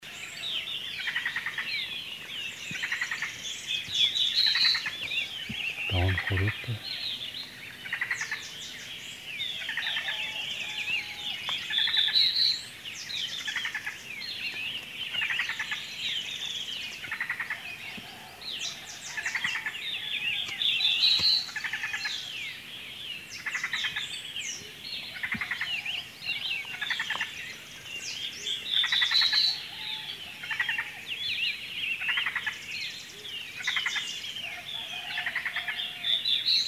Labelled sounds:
Henna-hooded Foliage-gleaner (Clibanornis erythrocephalus)
- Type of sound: song
- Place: Loja: 'Reserva Jorupe' ca. 4 km E Macará, Ecuador
- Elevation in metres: 650
- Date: 2013-03-21 07:30